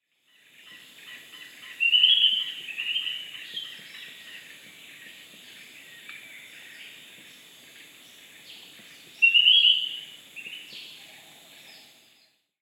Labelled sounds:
Spectacled Bulbul (Ixodia erythropthalmos)
- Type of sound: song
- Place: Lambir Hills National Park, Sarawak, Malaysia
- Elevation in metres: 170
- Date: 2015-07-25 08:00